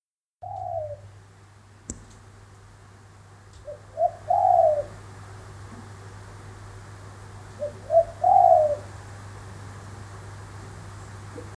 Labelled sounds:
Spotted Dove (Spilopelia chinensis)
- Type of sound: song
- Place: Stapok area of Batu Kawa, Bahagian Kuching, Sarawak, Malaysia
- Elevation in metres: 20
- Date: 2018-09-01 09:37
- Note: Bird was seen calling from a roof of a house, this recording is part of the same cut from the bird seen with XC433841(same bird), this recording is unmodified except for the volume